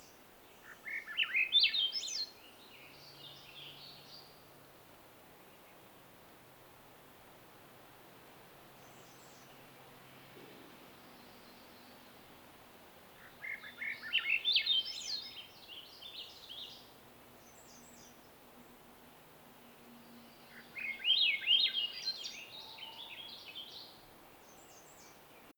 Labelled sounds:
Swainson's Thrush (Catharus ustulatus)
- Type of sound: song
- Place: Domano Park, Canada
- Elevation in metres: 600
- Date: 2022-06-12 06:00